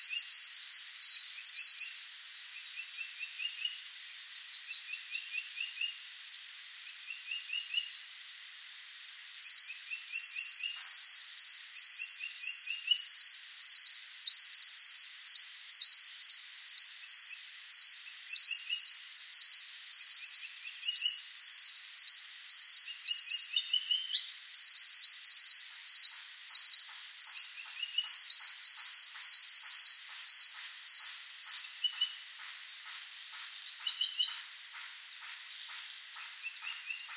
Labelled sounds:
Common Tody-Flycatcher (Todirostrum cinereum)
- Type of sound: call